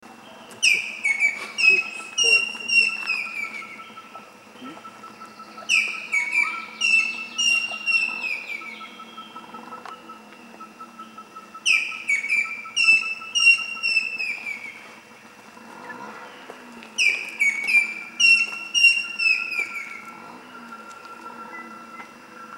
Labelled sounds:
Blue-breasted Kingfisher (Halcyon malimbica)
- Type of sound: song
- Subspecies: malimbica
- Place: Bujenje (near Masindi), Masindi, Western Region, Uganda
- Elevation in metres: 1100
- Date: 2002-08-08 09:30
- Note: Singing from an exposed branch in the forest, about mid-way up to the canopy